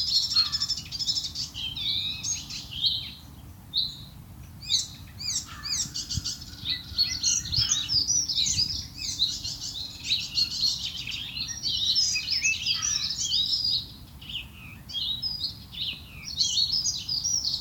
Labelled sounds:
Icterine Warbler (Hippolais icterina)
- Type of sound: song